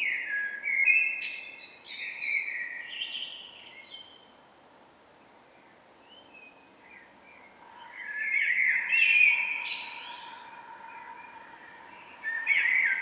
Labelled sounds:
Common Blackbird (Turdus merula)